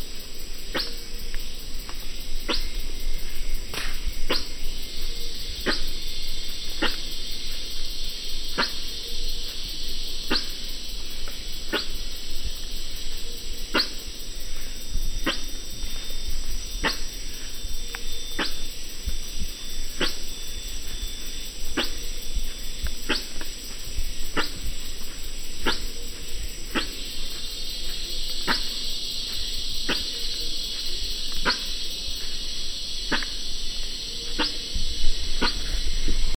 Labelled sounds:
Razor-billed Curassow (Mitu tuberosum)
- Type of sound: call